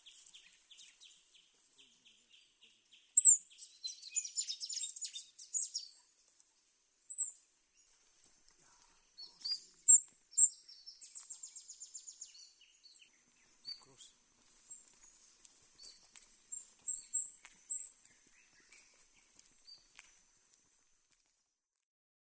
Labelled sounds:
Dusky Crimsonwing (Cryptospiza jacksoni)